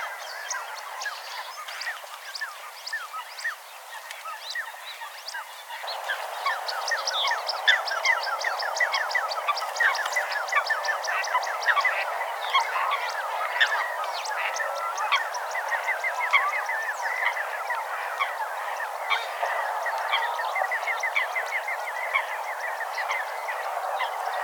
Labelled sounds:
Common Shelduck (Tadorna tadorna)